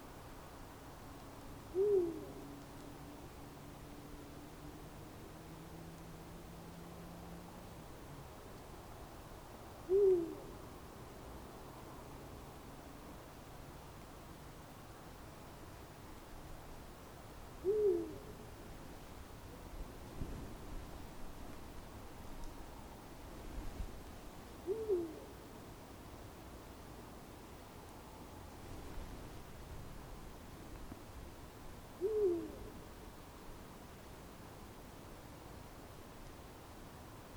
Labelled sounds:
Eurasian Eagle-Owl (Bubo bubo)
- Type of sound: song